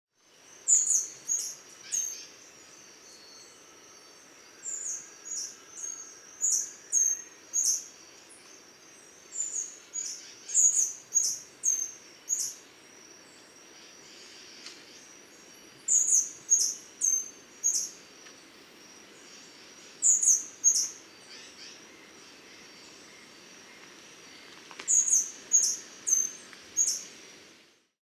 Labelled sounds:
Rufous-tailed Hummingbird (Amazilia tzacatl)